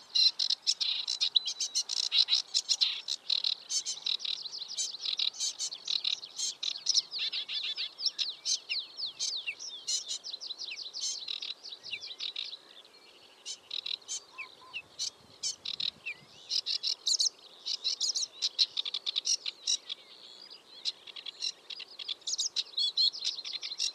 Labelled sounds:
Sedge Warbler (Acrocephalus schoenobaenus)
- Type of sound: song